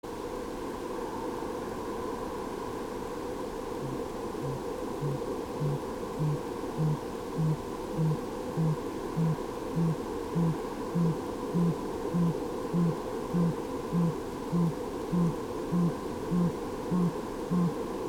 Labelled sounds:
Japanese Scops Owl (Otus semitorques)
- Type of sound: song
- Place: Khasansky District, Primorsky Krai, Russian Federation
- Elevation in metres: 60
- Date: 2016-04-11 02:30